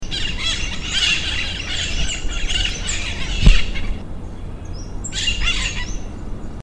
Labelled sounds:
White-eyed Parakeet (Psittacara leucophthalmus)
- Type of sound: call
- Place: Três Lagoas, Mato Grosso do Sul, Brazil
- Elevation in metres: 320
- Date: 2011-09-13 07:00